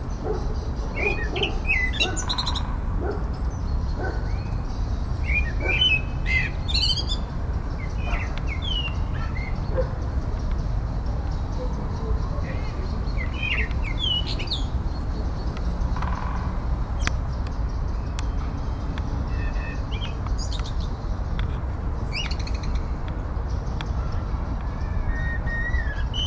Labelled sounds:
Song Thrush (Turdus philomelos)
- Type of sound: song